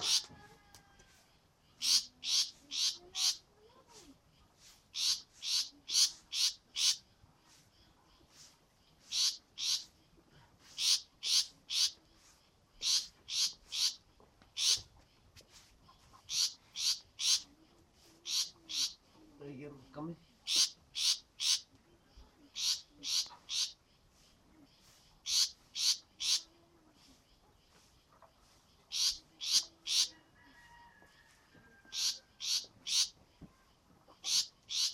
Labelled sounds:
Grey-backed Shrike (Lanius tephronotus)
- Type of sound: call